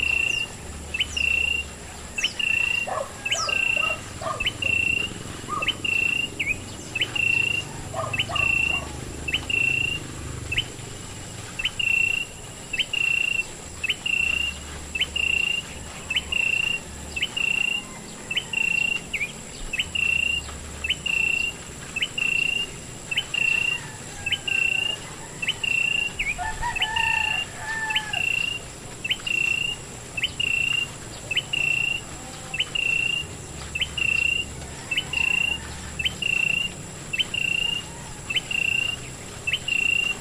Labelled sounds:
Grey-backed Tailorbird (Orthotomus derbianus)
- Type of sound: song